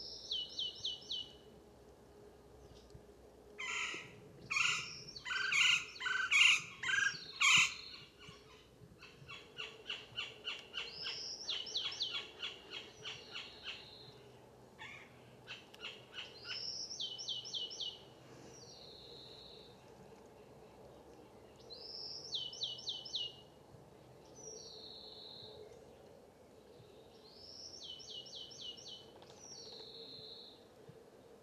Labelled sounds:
Gila Woodpecker (Melanerpes uropygialis)